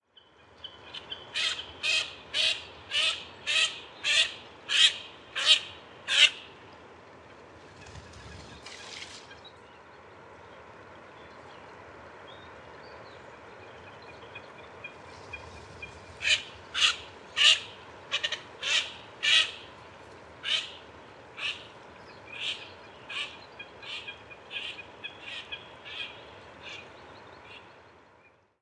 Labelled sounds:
Eurasian Teal (Anas crecca)
- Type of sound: call, flight call
- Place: Fårskäret, Nordmaling Municipality, Västerbottens län, Sweden
- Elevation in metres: 0
- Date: 2022-05-07 04:00